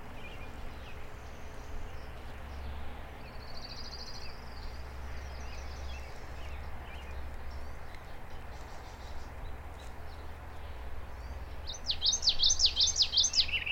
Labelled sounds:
Common Yellowthroat (Geothlypis trichas)
- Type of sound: song